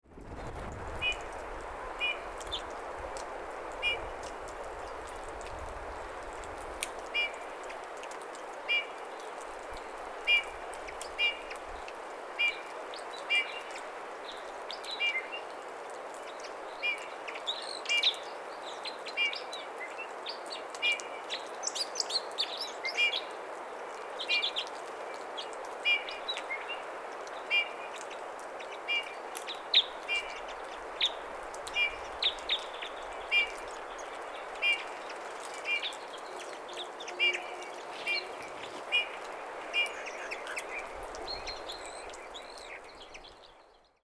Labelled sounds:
Eurasian Bullfinch (Pyrrhula pyrrhula)
- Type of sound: call
- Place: Gmina Lipowiec Kościelny, mławski, mazowieckie, Poland
- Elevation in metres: 160
- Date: 2014-02-01 10:30